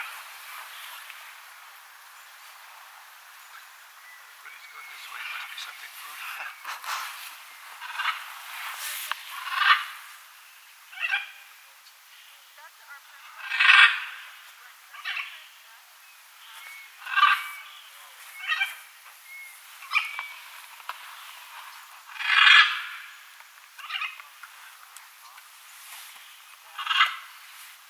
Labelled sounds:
Blue-and-yellow Macaw (Ara ararauna)
- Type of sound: call